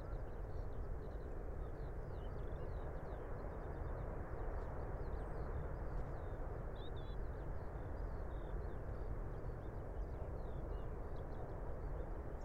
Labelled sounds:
European Robin (Erithacus rubecula)